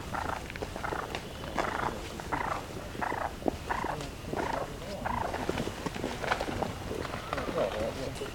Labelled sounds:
Band-tailed Guan (Penelope argyrotis)
- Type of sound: call
- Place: San Lorenzo road, Santa Marta mountains, Magdalena, Colombia
- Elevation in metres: 2200
- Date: 2016-04-05 11:00